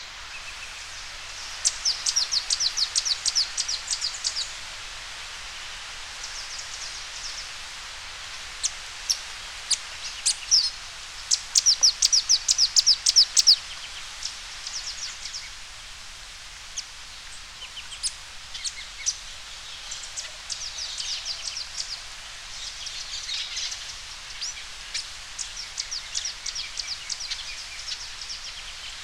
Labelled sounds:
Streak-capped Antwren (Terenura maculata)
- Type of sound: call
- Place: Ubatuba - Pica Pau area, Sao Paulo, Brazil
- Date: 2004-07-25 10:15
- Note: ID certainty 100%. (Archiv. tape 324 side A track 31 seq. A)